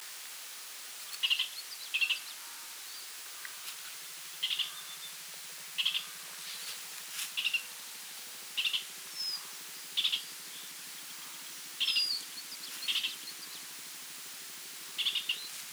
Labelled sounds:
Virginia Rail (Rallus limicola)
- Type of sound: call
- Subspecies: limicola
- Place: Imperial Dam, Yuma County, Arizona, United States
- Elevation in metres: 50
- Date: 2012-04-18
- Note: Unseen bird gave this call continuously for an extended period of time